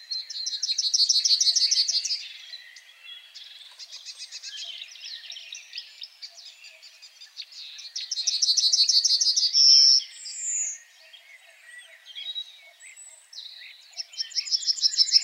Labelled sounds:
Yellowhammer (Emberiza citrinella)
- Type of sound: song